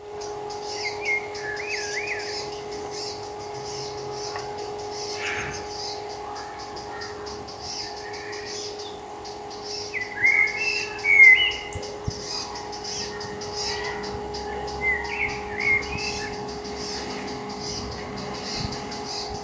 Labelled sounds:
Eurasian Blackcap (Sylvia atricapilla)
- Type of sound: call
- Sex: male
- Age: adult
- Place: Arrondissement Antwerpen (near Antwerpen), Antwerpen, Vlaams Gewest, Belgium
- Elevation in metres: 10
- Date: 2019-04-21